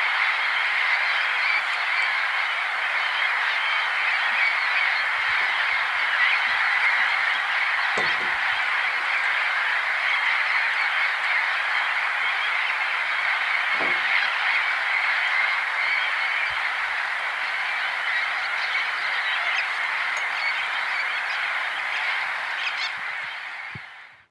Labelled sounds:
Orange-winged Amazon (Amazona amazonica)
- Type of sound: call